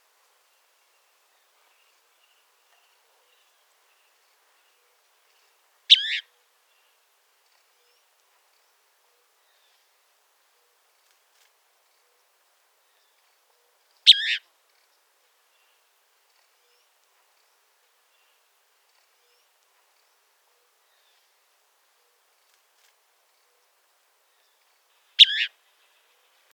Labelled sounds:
Lesser Elaenia (Elaenia chiriquensis)
- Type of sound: call